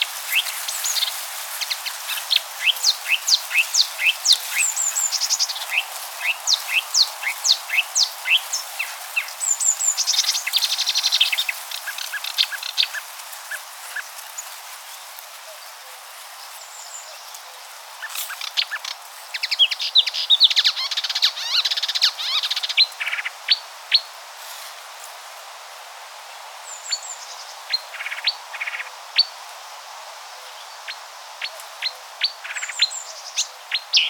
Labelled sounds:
Marsh Warbler (Acrocephalus palustris)
- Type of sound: song